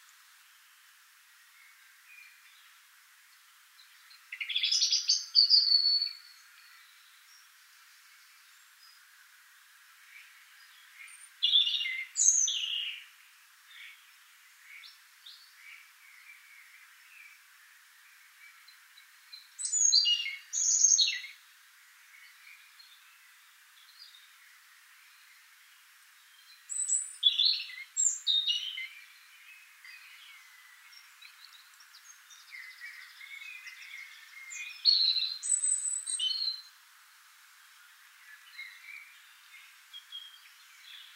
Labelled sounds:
European Robin (Erithacus rubecula)
- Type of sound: song